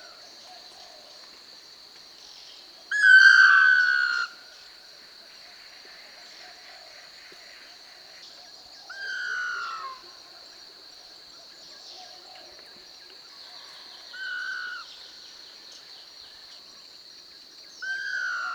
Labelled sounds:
White-shouldered Ibis (Pseudibis davisoni)
- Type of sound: call